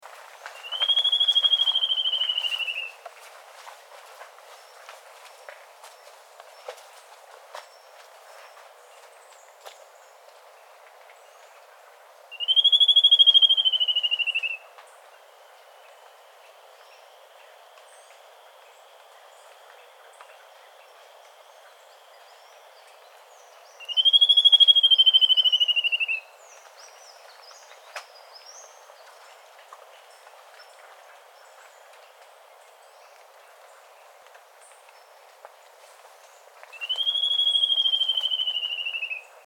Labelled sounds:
Slaty-crowned Antpitta (Grallaricula nana)
- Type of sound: song
- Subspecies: nanitaea
- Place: Pico Humboldt Trail, Parque Nacional Sierra Nevada, Mérida, Venezuela
- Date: 2007-01-12 08:30